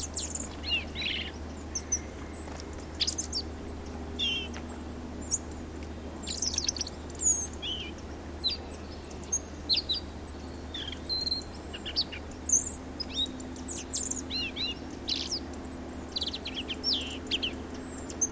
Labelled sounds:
European Robin (Erithacus rubecula)